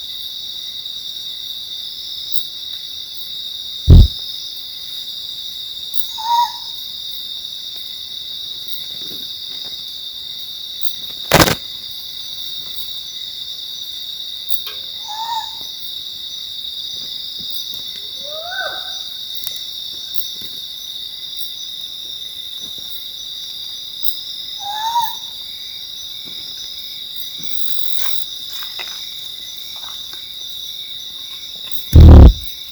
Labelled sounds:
Black-banded Owl (Strix huhula)
- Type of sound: call